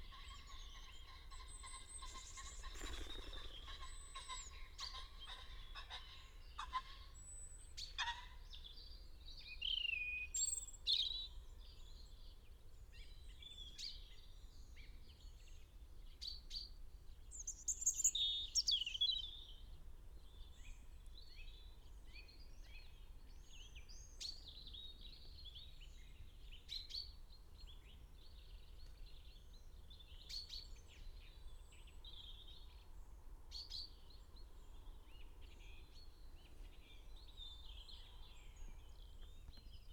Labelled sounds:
European Robin (Erithacus rubecula)
- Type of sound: song